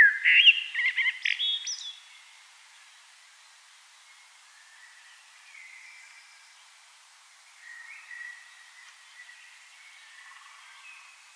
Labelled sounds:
Common Blackbird (Turdus merula)
- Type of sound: song